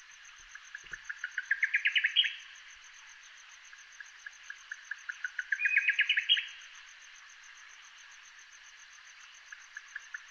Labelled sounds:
Buff-collared Nightjar (Antrostomus ridgwayi)
- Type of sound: song